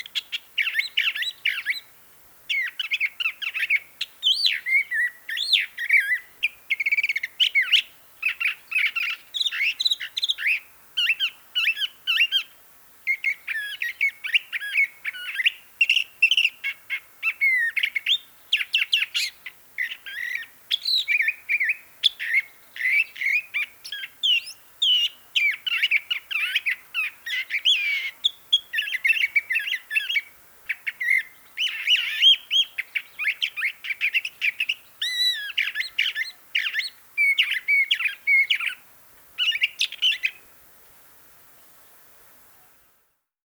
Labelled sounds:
Curve-billed Thrasher (Toxostoma curvirostre)
- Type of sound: song